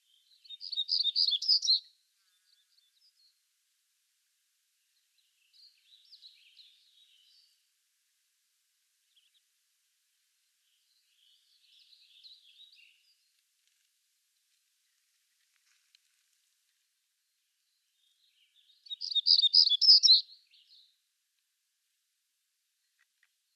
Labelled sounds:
Black-throated Grey Warbler (Setophaga nigrescens)
- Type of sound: song